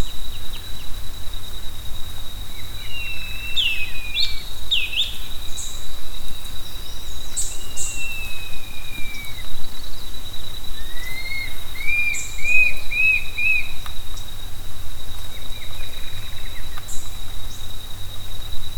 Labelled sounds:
Tufted Antshrike (Mackenziaena severa)